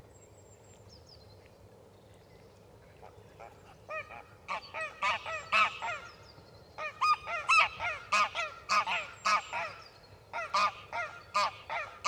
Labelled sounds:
Greylag Goose (Anser anser)
- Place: Lidingö, Danderyd Municipality, Stockholms län, Sweden
- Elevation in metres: 10
- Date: 2023-05-10 09:00